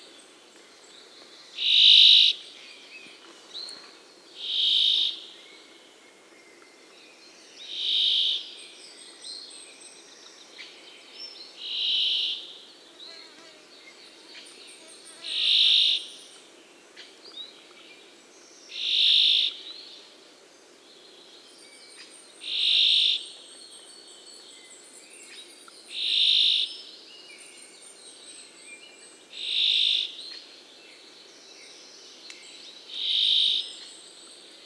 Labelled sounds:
Brambling (Fringilla montifringilla)
- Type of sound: song
- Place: Road to Teplie Ozera, Irkutsk Oblast, Russian Federation
- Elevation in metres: 480
- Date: 2019-06-20 05:00